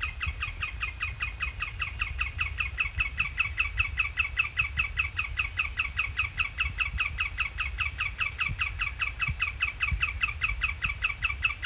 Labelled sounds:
El Oro Tapaculo (Scytalopus robbinsi)
- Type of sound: song